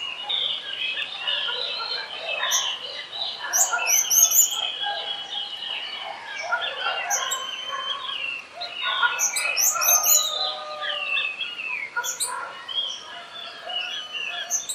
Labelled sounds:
Crowned Slaty Flycatcher (Griseotyrannus aurantioatrocristatus)
- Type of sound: song